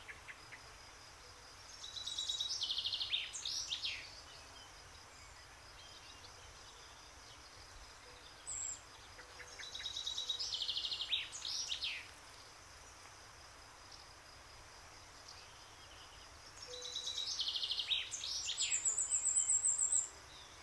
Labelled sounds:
Common Chaffinch (Fringilla coelebs)
- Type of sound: song